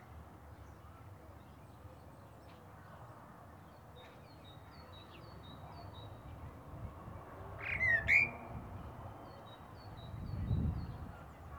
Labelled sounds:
Common Blackbird (Turdus merula)